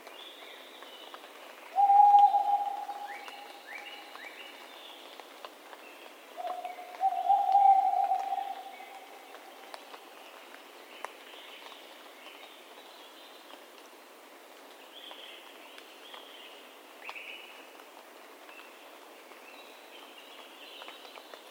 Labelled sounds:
Tawny Owl (Strix aluco)
- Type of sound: song